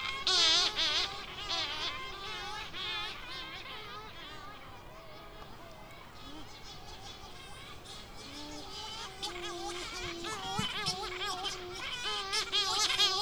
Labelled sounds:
Cory's Shearwater (Calonectris borealis)